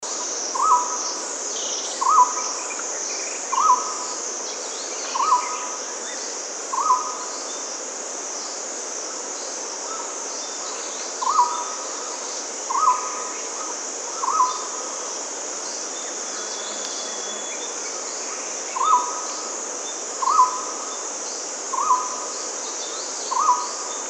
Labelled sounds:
Necklaced Barbet (Psilopogon auricularis)
- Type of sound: song
- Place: east of Ho Tuyen Lam Lake, Dalat Plateau, Lam Ha District, Lâm Đồng, Vietnam
- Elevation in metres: 1500
- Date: 2014-03-08 09:29